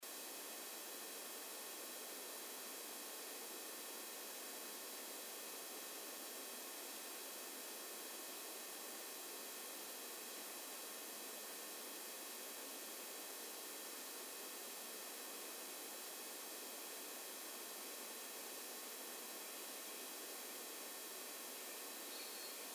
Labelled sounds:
Moluccan Cuckoo (Cacomantis aeruginosus)
- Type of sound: song
- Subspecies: heinrichi
- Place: Bacan, nr Mount Sibela Peak, North Maluku, Indonesia
- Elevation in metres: 1620
- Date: 2014-09-14 09:00
- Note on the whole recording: Identification based on the vocalisation. Probably the same individual as on XC201816 - this bird was calling with very long pauses (5 or more minutes) between vocalisations